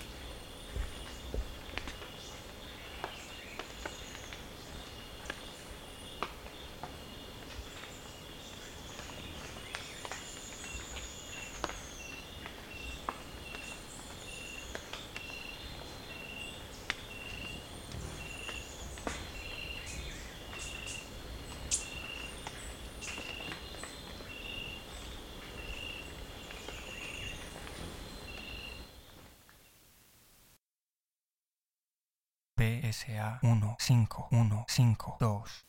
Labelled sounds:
Greenish Puffleg (Haplophaedia aureliae)
- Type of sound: call
- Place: Corregimiento de Bitaco, Finca Montebello, Chicoral, La Cumbre, Valle del Cauca, Colombia
- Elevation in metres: 2020
- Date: 2003-04-08